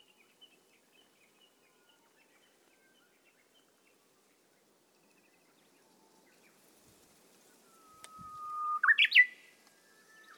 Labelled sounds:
Japanese Bush Warbler (Horornis diphone)